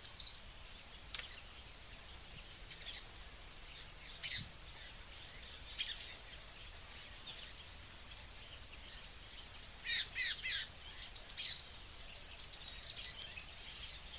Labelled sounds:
Common Linnet (Linaria cannabina)